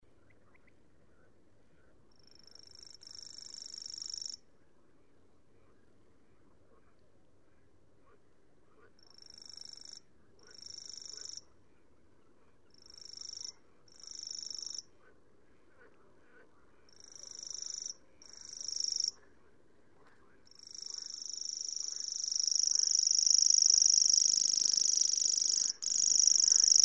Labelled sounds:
Common Grasshopper Warbler (Locustella naevia)
- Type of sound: song
- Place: Borgfelder Wümmewiesen, Bremen, Germany
- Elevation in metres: 0
- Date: 2017-06-05 22:35
- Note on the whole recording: Same bird asXC377784 Bird singing in high weeds along a trench in moist meadow. Distance to bird probably below 2 m. Bird not seen since it was too dark already. Recording Equipment: Telinga Pro 7 Stereo Dat Mic, Sounddevices 702